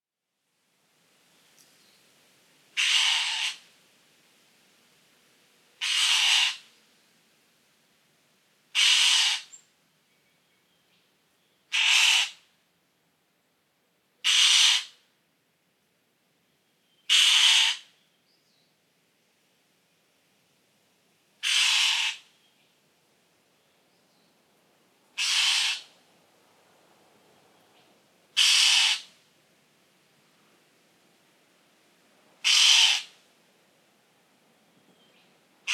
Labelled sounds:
Satin Bowerbird (Ptilonorhynchus violaceus)
- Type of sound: call
- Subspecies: violaceus
- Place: Barren Grounds, New South Wales, Australia
- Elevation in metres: 600
- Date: 2016-11-21 08:30
- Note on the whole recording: Harsh calls